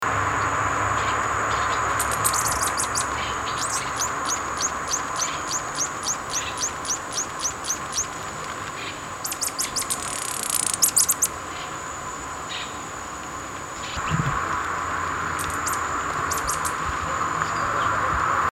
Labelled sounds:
Snowcap (Microchera albocoronata)
- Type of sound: call
- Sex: male
- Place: Guápiles, Pococí, San José, Costa Rica
- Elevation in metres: 550
- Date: 2019-07-21 07:00